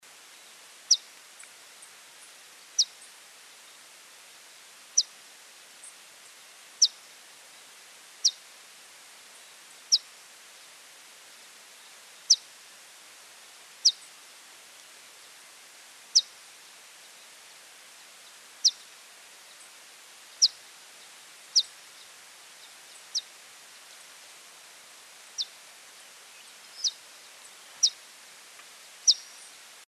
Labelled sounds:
Rufous-collared Sparrow (Zonotrichia capensis)
- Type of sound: call
- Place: Corani, Chapare, Cochabamba, Bolivia
- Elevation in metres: 3300
- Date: 2021-02-25 18:41